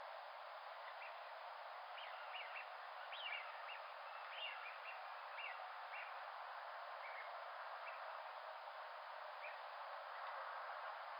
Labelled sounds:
Eurasian Wigeon (Mareca penelope)
- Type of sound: flight call
- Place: Dresden, Dresden, Sachsen, Germany
- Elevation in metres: 110
- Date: 2018-03-27 01:54